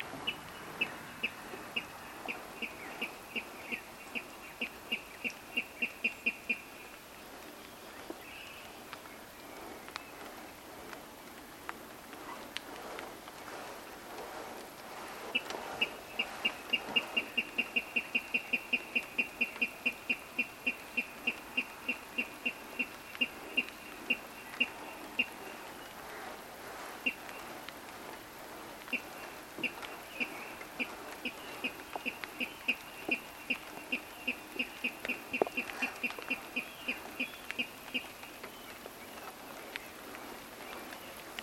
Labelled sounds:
Water Rail (Rallus aquaticus)
- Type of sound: call
- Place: Pyhajarvi, Tammela, Forssa, Tavastia Proper, Finland
- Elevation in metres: 100
- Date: 2014-06-23 22:30
- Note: Natural vocalizations in a marsh on the edge of a large lake. Conditions: cool, temperature about 10 C with low clouds. Equipment: Olympus LS-10S with a Sennheiser MKE-400 short shotgun microphone. Modifications to the file: none